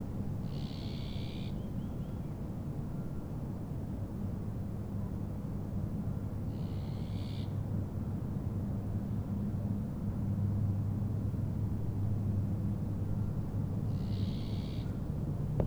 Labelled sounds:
Iberian Magpie (Cyanopica cooki)
- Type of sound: call
- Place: Mata da Machada, Portugal
- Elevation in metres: 10
- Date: 2022-06-14 20:00